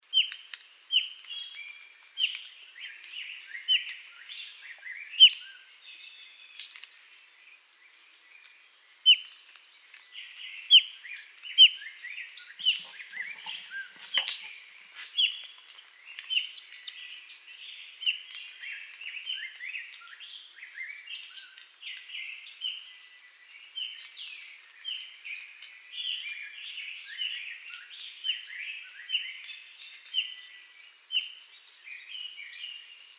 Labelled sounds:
Guatemalan Tyrannulet (Zimmerius vilissimus)
- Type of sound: call
- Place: Campamento El Triunfo, Chiapas, Mexico
- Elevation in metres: 1900
- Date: 2015-03-26 07:38